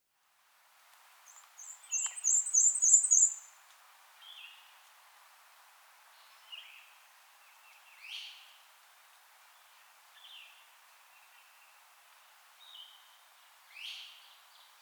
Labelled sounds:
Black-and-white Warbler (Mniotilta varia)
- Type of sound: song
- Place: Crow's Nest Natural Area Preserve, Stafford County, Virginia, United States
- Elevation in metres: 50
- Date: 2017-06-10 12:05
- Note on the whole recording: combined recording; Field Number: VA2017 JRS 15 & VA2017 JRS 16